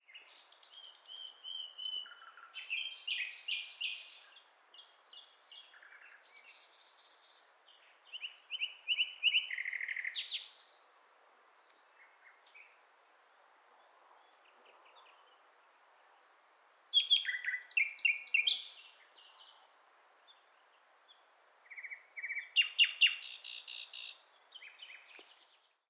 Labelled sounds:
Common Nightingale (Luscinia megarhynchos)
- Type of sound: song
- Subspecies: golzii
- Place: Sarytogay, Uygur District, Almaty Province, Kazakhstan
- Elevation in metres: 750
- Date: 2023-06-11 06:00